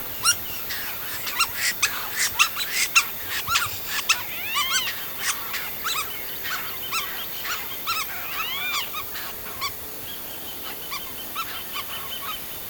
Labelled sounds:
White-fronted Woodpecker (Melanerpes cactorum)
- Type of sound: call, song
- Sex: female, male
- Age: adult
- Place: Aquidauana, MS. Road to Barra Mansa, Brazil
- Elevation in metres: 120
- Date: 2023-11-25 06:30